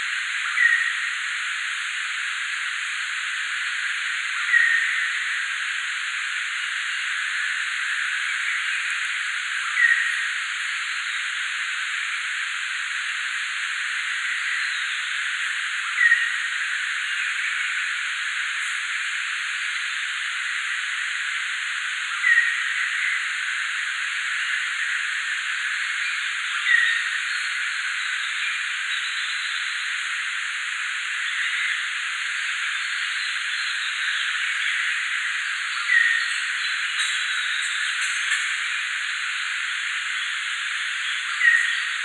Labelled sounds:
Green-headed Oriole (Oriolus chlorocephalus)
- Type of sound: call